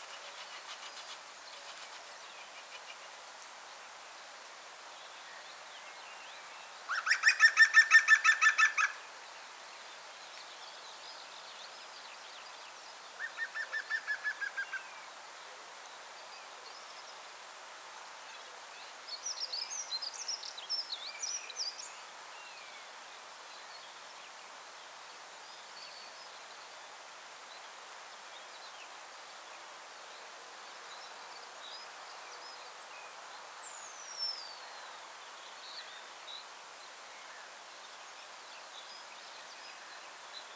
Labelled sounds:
European Green Woodpecker (Picus viridis)
- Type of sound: song